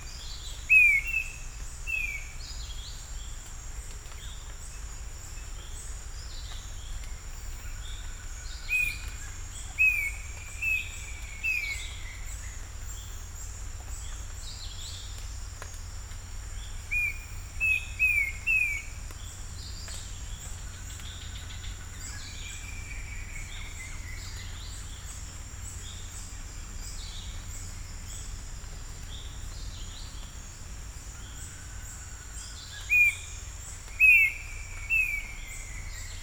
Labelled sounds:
Chestnut-backed Antbird (Poliocrania exsul)